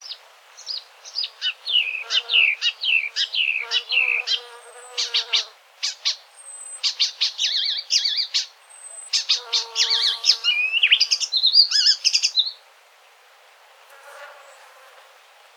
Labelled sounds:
Icterine Warbler (Hippolais icterina)
- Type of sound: song
- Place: Schönbeck, Mecklenburg-Strelitz., Germany
- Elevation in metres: 80
- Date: 2011-06-11 14:00